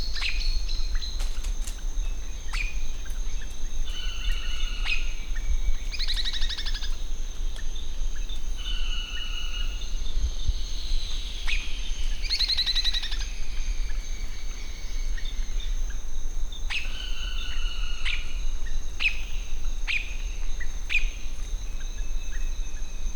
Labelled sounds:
White-shouldered Fire-eye (Pyriglena leucoptera)